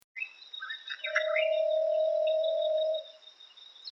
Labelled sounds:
Yellow-spotted Barbet (Buccanodon duchaillui)
- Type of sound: call
- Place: Minziro Forest (2), Tanzania
- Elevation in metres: 1162
- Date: 2010-05-28 17:56